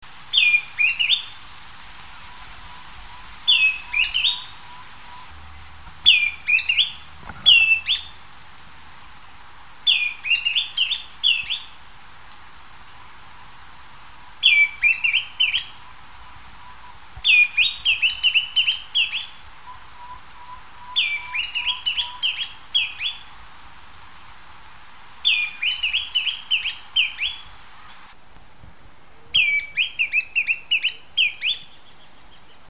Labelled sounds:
Greenish Schiffornis (Schiffornis virescens)
- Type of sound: call, song, songs
- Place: Parque Estadual Mata dos Godoy, Londrina, Parana, Brazil
- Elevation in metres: 600
- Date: 2010-06-02 10:31